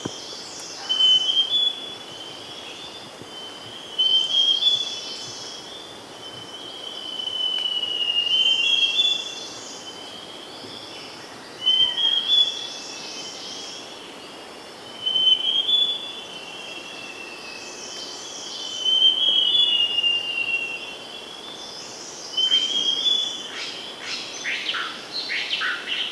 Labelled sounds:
Large Niltava (Niltava grandis)
- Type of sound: song
- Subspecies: grandis
- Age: adult
- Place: Tha Pha, Mae Chaem District, Chiang Mai, Thailand
- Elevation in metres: 1700
- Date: 2024-02-29 06:00